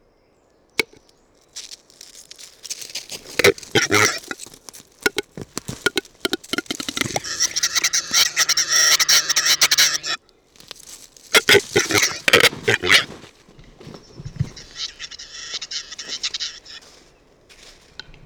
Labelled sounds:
Western Capercaillie (Tetrao urogallus)
- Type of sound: song